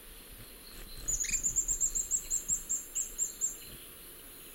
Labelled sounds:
Common Sunbird-Asity (Neodrepanis coruscans)
- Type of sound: call
- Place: Alaotra-Mangoro, Toamasina Province, Madagascar
- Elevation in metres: 1100
- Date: 2017-11-06 09:00